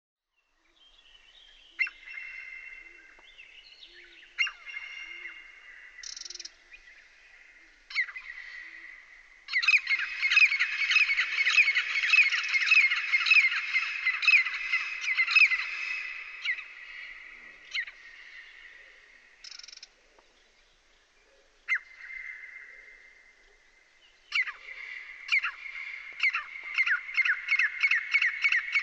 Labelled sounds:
Grey Francolin (Ortygornis pondicerianus)
- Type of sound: song
- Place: Birkat Al Mouz, Ad Dakhiliyah ‍Governorate, Oman
- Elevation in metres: 700
- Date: 2023-01-31 06:30